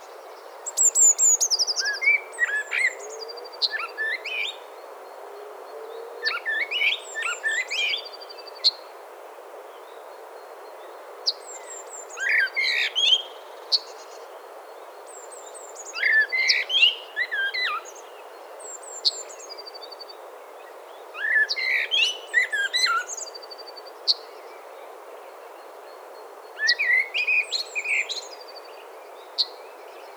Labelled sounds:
Common Blackbird (Turdus merula)
- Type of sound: song